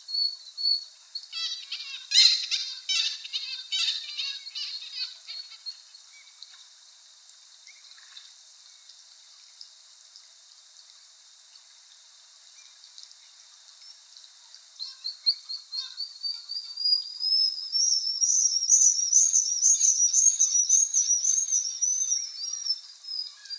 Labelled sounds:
Black Guillemot (Cepphus grylle)